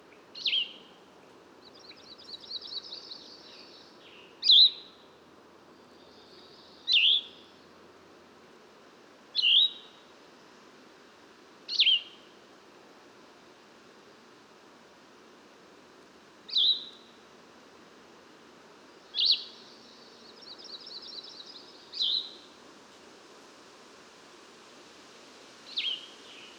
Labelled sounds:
Cassin's Vireo (Vireo cassinii)
- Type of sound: song
- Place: LC Gunn Park, Canada
- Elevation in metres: 600
- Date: 2022-06-30 08:00